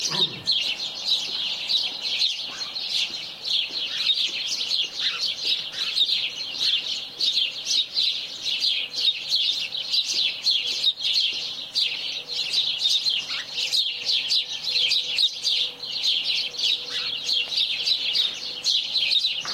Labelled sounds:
House Sparrow (Passer domesticus)
- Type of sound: call
- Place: Douar Derkaoua, Province d'Errachidia, Drâa-Tafilalet, Morocco
- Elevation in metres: 750
- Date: 2017-04-06 07:00